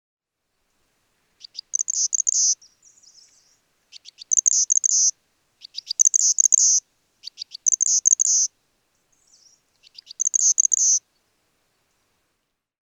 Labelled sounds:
West Himalayan Bush Warbler (Locustella kashmirensis)
- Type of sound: song
- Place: Sau Kharak, Uttarakhand, India
- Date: 2019-07-10 10:01